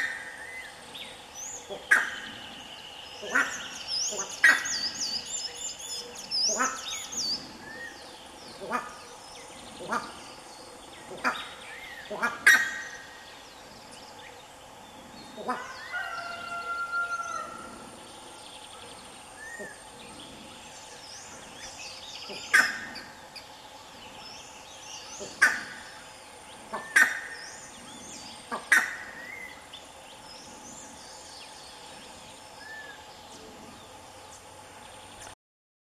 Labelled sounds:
Buff-necked Ibis (Theristicus caudatus)
- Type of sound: call